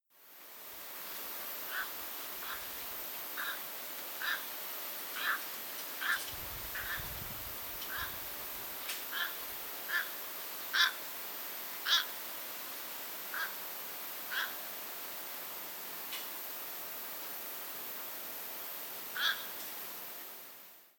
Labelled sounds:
Little Egret (Egretta garzetta)
- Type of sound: flight call, nocturnal flight call
- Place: Tarnos, Landes, Nouvelle-Aquitaine, France
- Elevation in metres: 40
- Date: 2019-09-02 01:20
- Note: Filters use : high pass filter : 1000kHz - 6dB, amplify : 10dB, fade in, fade out